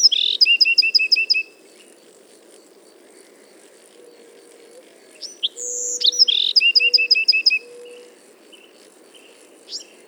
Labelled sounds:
Bewick's Wren (Thryomanes bewickii)